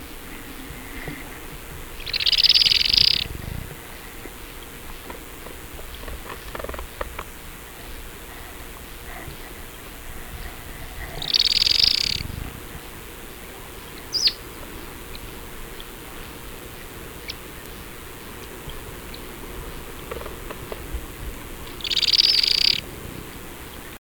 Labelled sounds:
Streak-backed Canastero (Asthenes wyatti)
- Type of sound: song